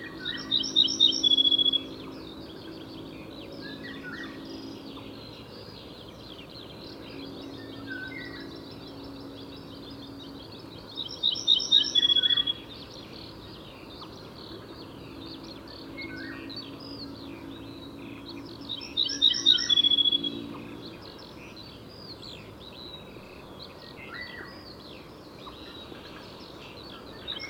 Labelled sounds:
Ortolan Bunting (Emberiza hortulana)
- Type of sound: song